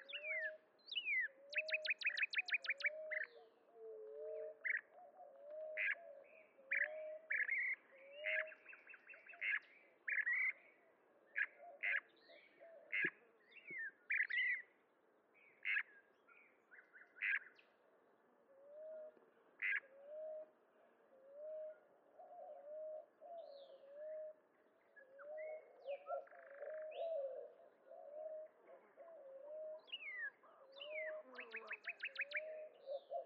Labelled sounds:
Common Ground Dove (Columbina passerina)
- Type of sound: song